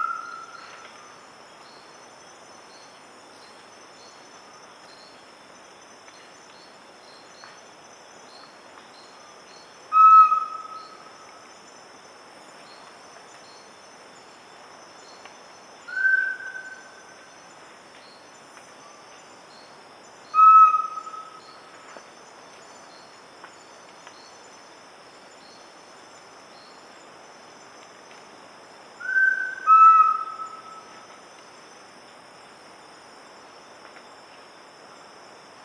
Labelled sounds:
Sulawesi Scops Owl (Otus manadensis)